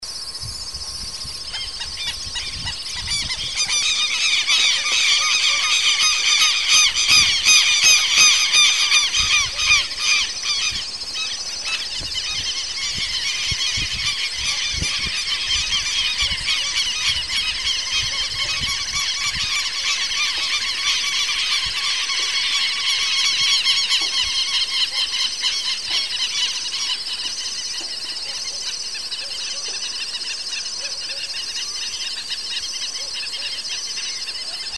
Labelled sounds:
Southern Lapwing (Vanellus chilensis)
- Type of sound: song
- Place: Caxias do Sul, Rio Grande do Sul, Brazil
- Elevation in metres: 780
- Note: open fields